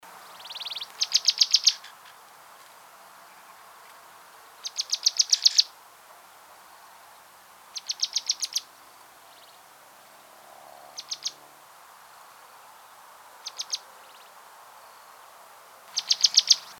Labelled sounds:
Karoo Prinia (Prinia maculosa)
- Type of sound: song
- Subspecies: maculosa
- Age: adult
- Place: St Lowry's Pass, Western Cape, South Africa
- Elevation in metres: 500
- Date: 2019-10-19 08:41